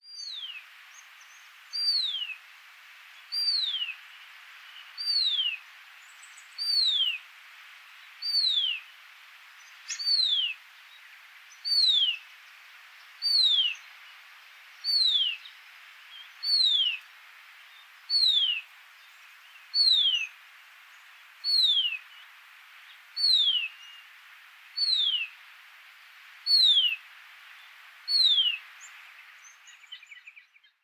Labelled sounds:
Horsfield's Bronze Cuckoo (Chrysococcyx basalis)
- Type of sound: song
- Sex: male
- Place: Trott Park, City of Marion, South Australia, Australia
- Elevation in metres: 100
- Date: 2021-08-21 08:00
- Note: An adult singing from atop a small shrub while it was being mobbed by a New Holland Honey-eater